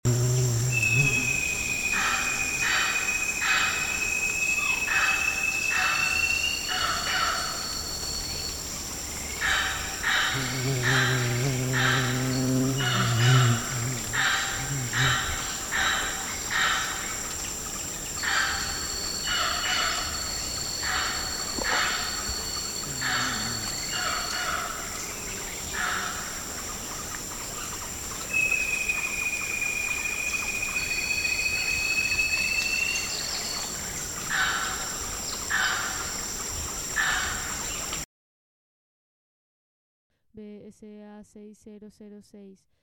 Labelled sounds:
Rufous-capped Antthrush (Formicarius colma)
- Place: PNN Chiribiquete, cunaré- Amú, Colombia
- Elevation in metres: 350
- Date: 2001-01-02